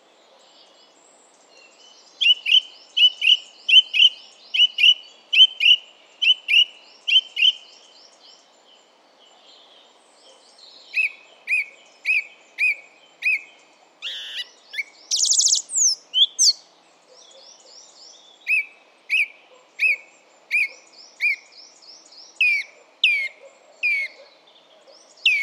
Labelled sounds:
Song Thrush (Turdus philomelos)
- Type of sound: song